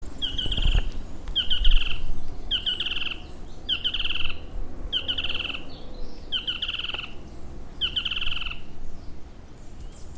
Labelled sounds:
Tschudi's Tapaculo (Scytalopus acutirostris)
- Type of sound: call, song
- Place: Carpish Tunnel, near Huanuco, Peru
- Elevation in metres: 2000
- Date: 2013-06-26 6:40